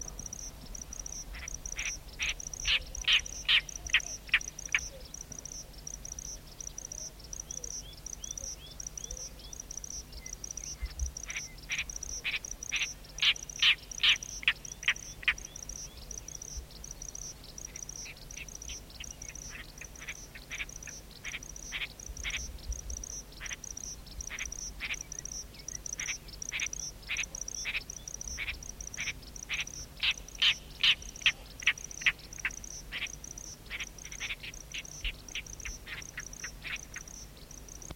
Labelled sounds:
Wood Snipe (Gallinago nemoricola)
- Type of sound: song
- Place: above Wolong at the Balong Shan Pass, China
- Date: 1999-06-08
- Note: Previously published on AVoCet as AV5129. Certainty: 100%. ID determined by: not specifically indicated; recordist normally sees birds recorded and indicates if any question; matches XC 23932. GPS: xeno-canto